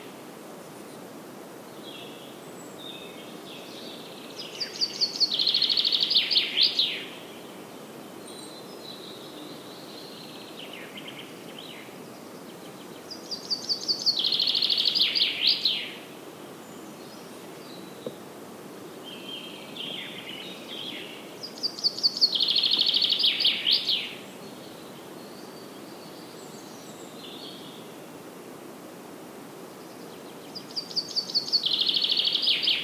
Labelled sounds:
Common Chaffinch (Fringilla coelebs)
- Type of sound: song